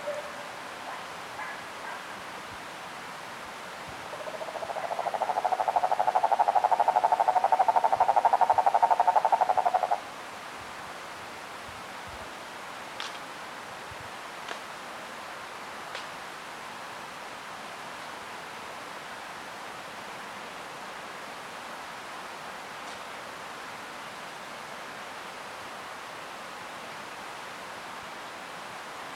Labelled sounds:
Long-tufted Screech Owl (Megascops sanctaecatarinae)
- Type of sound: song